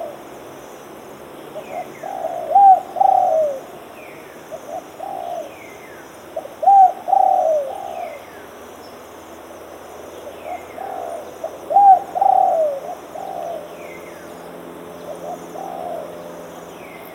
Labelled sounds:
Spotted Dove (Spilopelia chinensis)
- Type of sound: song